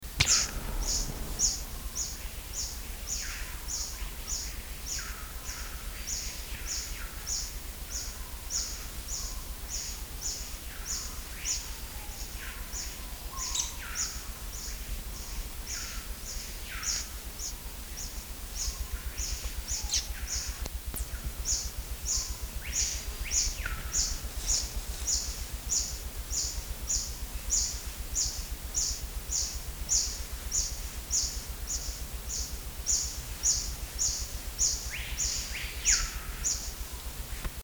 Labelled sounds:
White-bearded Hermit (Phaethornis hispidus)
- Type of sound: song
- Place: Mato Grosso; Rio Teles Peres, near Rio Cristalino, Brazil
- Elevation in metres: 240
- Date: 2004-05-19